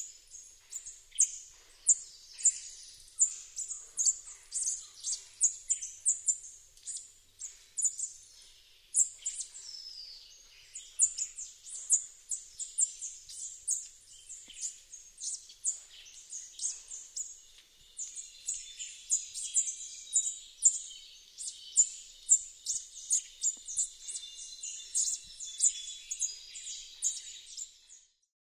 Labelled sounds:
Golden-browed Warbler (Basileuterus belli)
- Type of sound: call